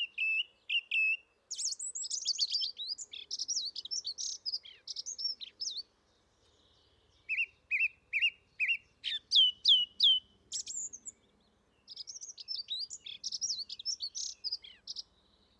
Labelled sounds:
Song Thrush (Turdus philomelos)